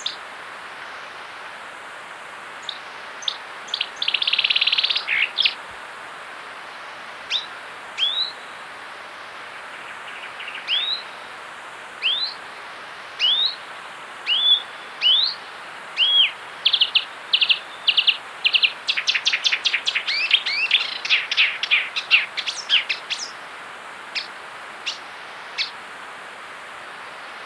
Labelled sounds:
Marsh Warbler (Acrocephalus palustris)
- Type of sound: song